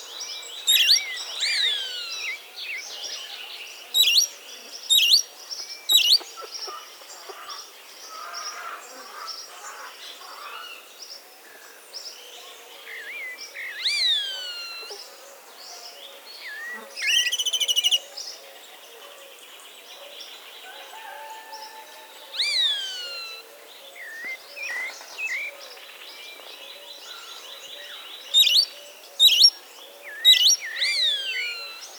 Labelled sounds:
Cinereous Becard (Pachyramphus rufus)
- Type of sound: call, song
- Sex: male
- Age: juvenile
- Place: Mana Dulce, Cundinamarca, Colombia
- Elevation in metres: 380
- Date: 2020-05-18 06:30